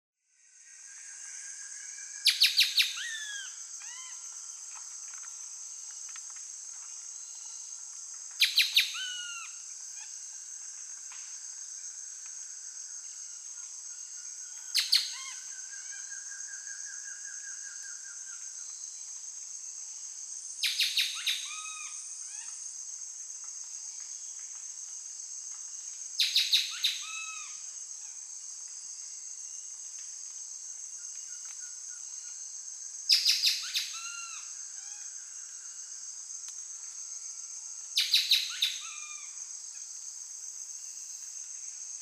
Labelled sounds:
Elegant Woodcreeper (Xiphorhynchus elegans)
- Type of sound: song
- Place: Senador Guiomard, Acre, Brazil
- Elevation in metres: 180
- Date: 2013-07-14 17:30